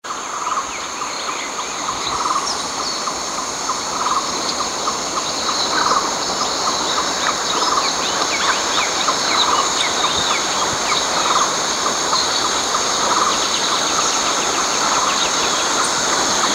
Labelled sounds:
Yellow-crowned Barbet (Psilopogon henricii)
- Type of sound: song
- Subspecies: brachyrhynchus
- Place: Borneo Rainforest Lodge, Danum Valley, Sabah, Borneo, Malaysia
- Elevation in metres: 300
- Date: 2009-08-10
- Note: A bit distant